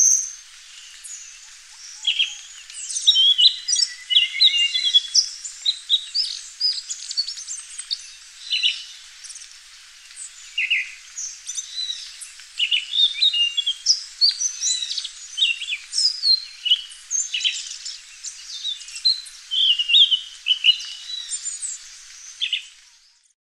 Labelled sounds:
Yellow-legged Thrush (Turdus flavipes)
- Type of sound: song